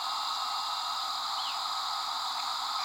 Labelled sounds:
Grey-cheeked Thrush (Catharus minimus)
- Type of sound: nocturnal flight call
- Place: Hazen St. 2 WB (near Norwich), Windsor County, Vermont, United States
- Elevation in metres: 170
- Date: 2022-09-24 22:04